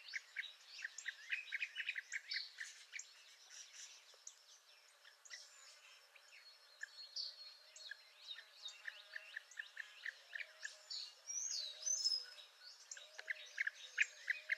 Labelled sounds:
Brown-crested Flycatcher (Myiarchus tyrannulus)